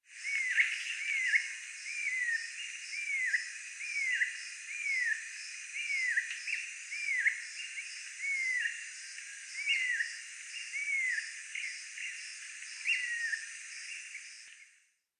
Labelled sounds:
Ihering's Antwren (Myrmotherula iheringi)
- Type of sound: song
- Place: Amazon Manu Lodge, Madre de Dios, Peru
- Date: 2009-07-22 17:00
- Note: ID certainty 100%. (Archiv. tape 543 side A track 65 seq. A)